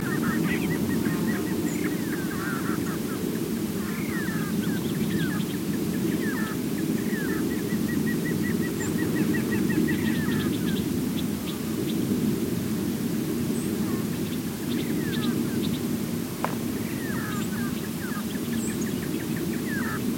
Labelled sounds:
Mountain Quail (Oreortyx pictus)
- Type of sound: call
- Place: Mile 0.75, Upper Big Tujunga Canyon Road, San Gabriel Mountains, Los Angeles County, California, United States
- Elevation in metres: 1100
- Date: 2015-01-18 10:16
- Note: Recorded in an area with chamise-dominated chaparral that's recovering from a fire in 2009. The fox sparrow calls in the background were probabl slate-colored. Equipment: Olympus LS-10, Telinga 22 inch parabolic dish, and a Sennheiser ME62 microphone. Modifications to the file: cropped and amplified by 10 dB